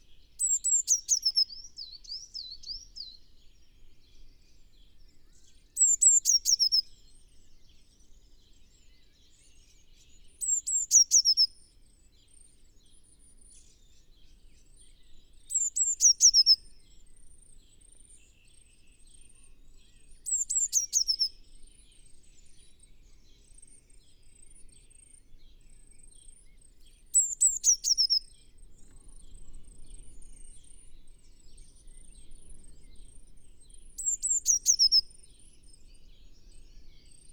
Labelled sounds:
Coal Tit (Periparus ater)
- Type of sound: song